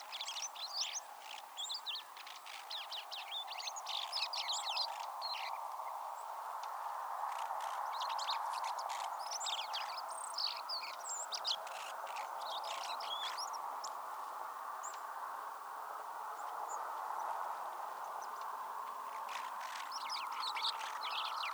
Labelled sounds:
Lark Sparrow (Chondestes grammacus)
- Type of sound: song